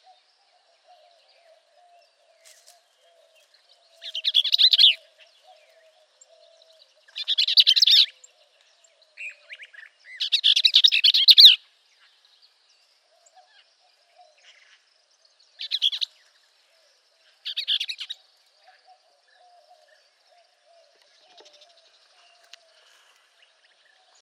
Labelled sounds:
Bell's Vireo (Vireo bellii)
- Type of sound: song